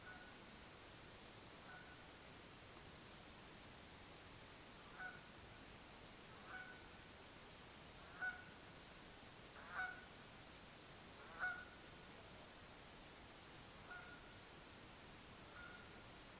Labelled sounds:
Canada Goose (Branta canadensis)
- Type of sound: nocturnal flight call
- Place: Cheshire St, Audlem, Cheshire, England, United Kingdom
- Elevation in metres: 70
- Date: 2020-09-18 01:28
- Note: Single bird overhead